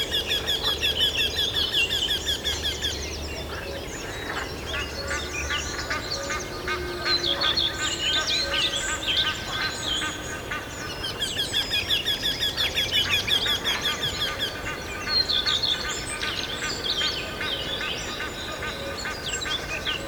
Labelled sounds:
Eurasian Wryneck (Jynx torquilla)
- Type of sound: song